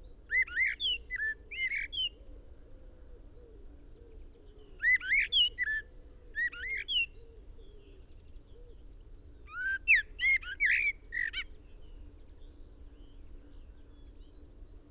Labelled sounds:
Common Blackbird (Turdus merula)
- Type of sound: song